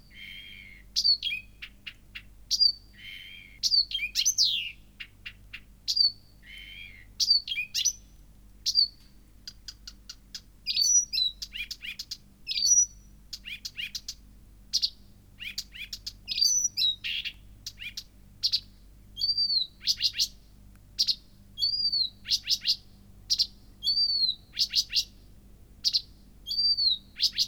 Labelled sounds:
Blyth's Reed Warbler (Acrocephalus dumetorum)